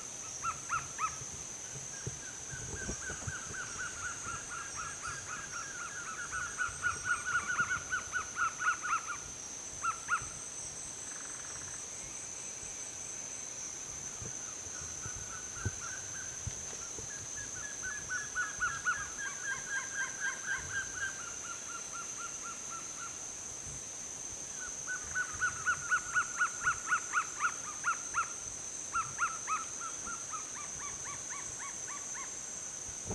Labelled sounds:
Gartered Trogon (Trogon caligatus)
- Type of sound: call